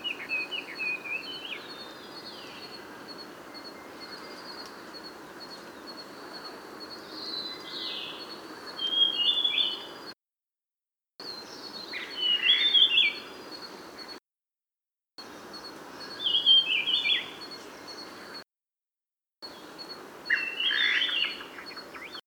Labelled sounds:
Dusky Fulvetta (Schoeniparus brunneus)
- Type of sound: song